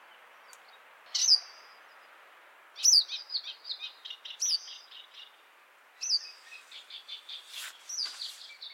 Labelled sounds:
Cape Wagtail (Motacilla capensis)
- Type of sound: flight call
- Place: Port Nolloth, Namakwa, Northern Cape, South Africa
- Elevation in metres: 10
- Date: 2018-12-17 04:30